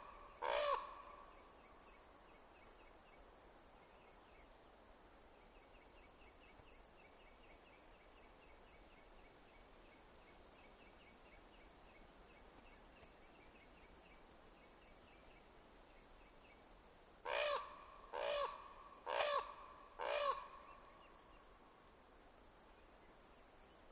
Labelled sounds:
Northern Raven (Corvus corax)
- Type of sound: call